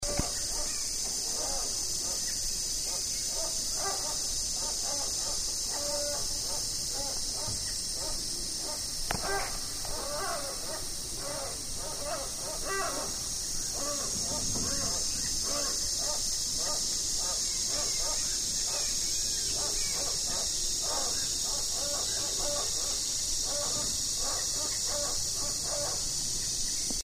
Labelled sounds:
Knobbed Hornbill (Rhyticeros cassidix)
- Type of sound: call
- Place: Pulau Batudaka, Togian Islands, nr Unauna, Indonesia
- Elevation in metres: 80
- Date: 2011-06-22 15:40